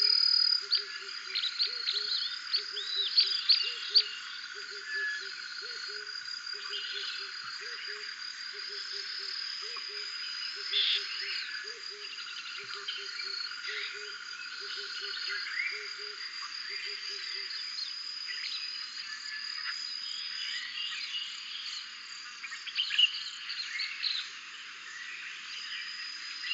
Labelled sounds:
Little Bee-eater (Merops pusillus)
- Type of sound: song